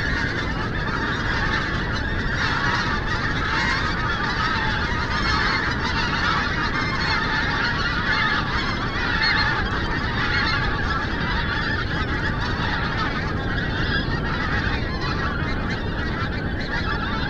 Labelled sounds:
Pink-footed Goose (Anser brachyrhynchus)